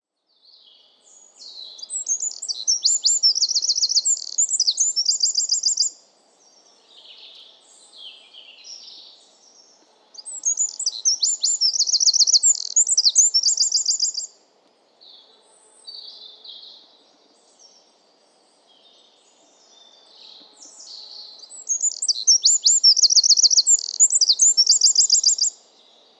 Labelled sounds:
Eurasian Wren (Troglodytes troglodytes)
- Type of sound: song
- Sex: male
- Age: adult
- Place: Sisalde, Ames, A Coruña, Galicia, Spain
- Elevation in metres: 30
- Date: 2024-03-23 10:00
- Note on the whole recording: SNR 53 (ISO/ITU)